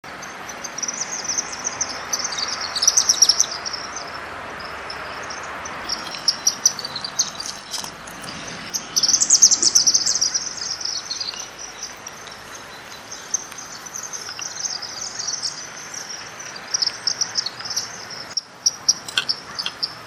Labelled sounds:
Sick's Swift (Chaetura meridionalis)
- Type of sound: song
- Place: São Francisco de Paula, Rio Grande do Sul, Brazil
- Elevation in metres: 900
- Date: 2018-03-04 18:43